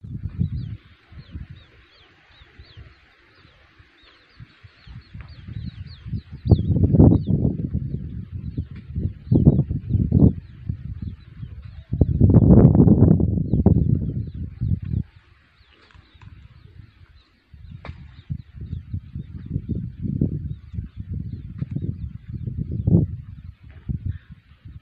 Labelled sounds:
Red-backed Mannikin (Spermestes nigriceps)
- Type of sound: call, song
- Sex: female, male
- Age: adult
- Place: Ngangao Forest, Wundanyi, Taita-Taveta County, Kenya
- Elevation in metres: 1400
- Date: 2022-07-02 14:23
- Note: birds foraging on the ground